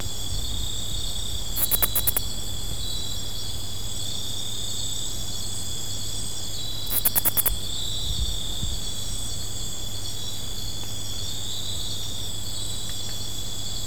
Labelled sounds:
Pacific Ducetia (Ducetia japonica)
- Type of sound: calling song
- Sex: male
- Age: adult
- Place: Queensland, Daintree (Cape Tribulation) National Park: Lync Heaven, Australia
- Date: 1997-10-31
- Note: Filename: duja9706.wav; tape: Fuji JP-IIx IECII/TypeII High (CrO2); tape no.: S4/1997; oder CH4148.; night